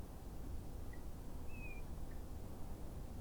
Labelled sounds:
European Golden Plover (Pluvialis apricaria)
- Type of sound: nocturnal flight call
- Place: Great Britain (near Huddersfield), West Yorkshire, England, United Kingdom
- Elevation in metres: 150
- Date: 2021-03-02 03:30